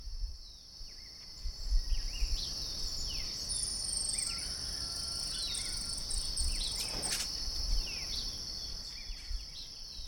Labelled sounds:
Gilded Sapphire (Hylocharis chrysura)
- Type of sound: song
- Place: Carlos Pellegrini, Corrientes, Argentina
- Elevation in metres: 70
- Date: 2017-03-28 07:00